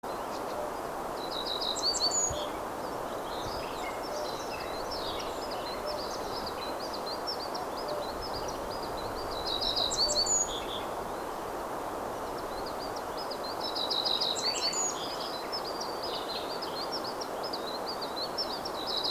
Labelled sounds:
Little Bunting (Emberiza pusilla)
- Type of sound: song
- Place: Momskiy Natsional'nyy Ulus, Sakha Republic, Russian Federation
- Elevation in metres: 420
- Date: 2021-06-17 05:00